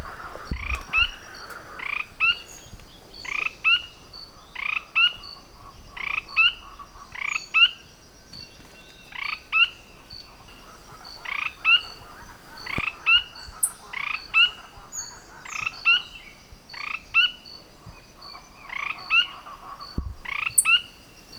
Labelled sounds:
Chestnut-throated Spinetail (Synallaxis cherriei)
- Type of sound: song
- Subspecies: saturata
- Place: Quebrada Mishquiyacu, Moyobamba, San Martin, Peru
- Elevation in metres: 1100
- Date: 2022-11-12 06:30